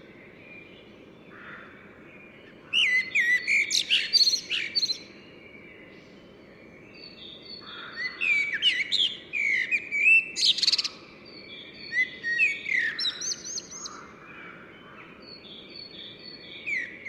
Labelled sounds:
Common Blackbird (Turdus merula)
- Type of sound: song